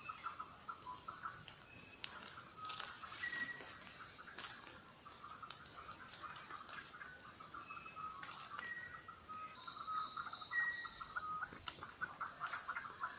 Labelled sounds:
Song Wren (Cyphorhinus phaeocephalus)